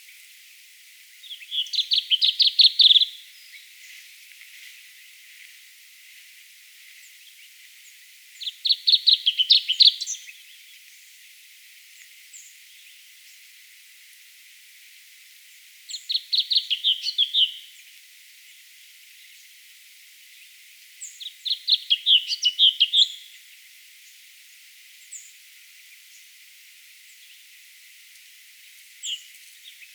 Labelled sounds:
Orange-bellied Leafbird (Chloropsis hardwickii)
- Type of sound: song
- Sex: male
- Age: adult
- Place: below Lama Camp, north slope, India
- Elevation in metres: 2100
- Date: 2024-02-24 07:00